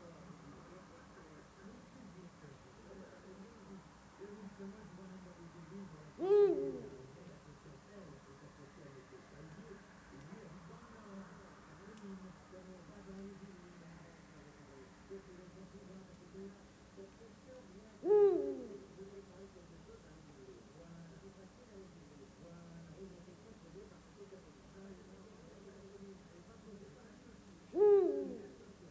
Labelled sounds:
Eurasian Eagle-Owl (Bubo bubo)
- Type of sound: song